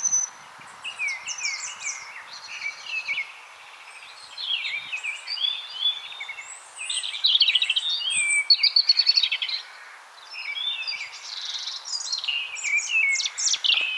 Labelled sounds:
European Robin (Erithacus rubecula)
- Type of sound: song